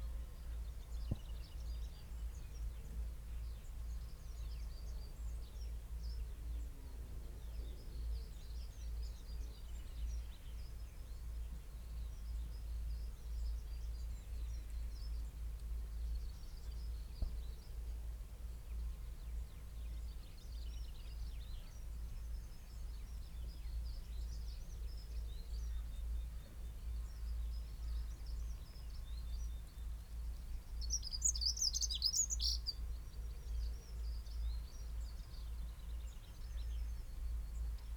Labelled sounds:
Dunnock (Prunella modularis)
- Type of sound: song